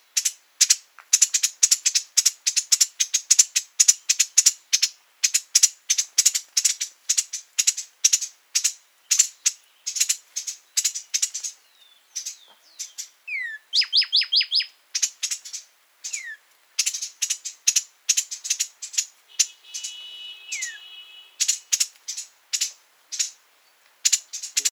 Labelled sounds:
Fulvous Wren (Cinnycerthia fulva)